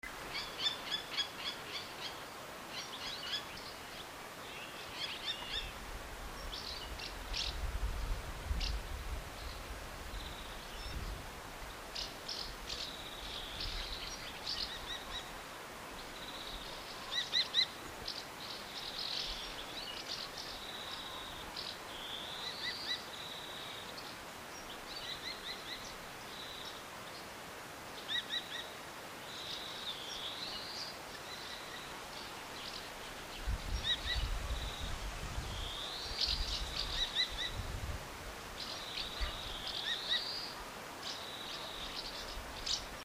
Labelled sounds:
Common Kestrel (Falco tinnunculus)
- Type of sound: flight call
- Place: tajo montero, estepa, sevilla, andalucía, Spain
- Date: 2015-06-13
- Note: Un cortado rocoso casi vertical. En él este año se vio tres parejas de cernícalos vulgares. En Los alrededores hay serranía escarpada con Pinus alepensis y suelo calizo con matorral propio de este terreno, y una de las particularidades del lugar es que hay un abundante sotobosque de palmito y romero